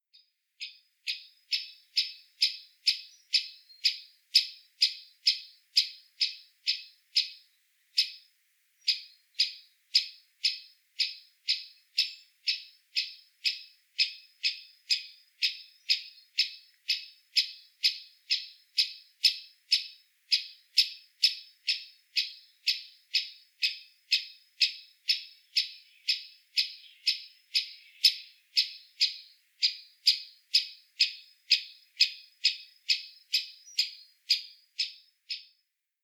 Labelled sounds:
Great Spotted Woodpecker (Dendrocopos major)
- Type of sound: call
- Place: Essen-Werden, Ruhrgebiet, Nordrhein-Westfalen, Germany
- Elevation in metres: 90
- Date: 2016-08-10 09:36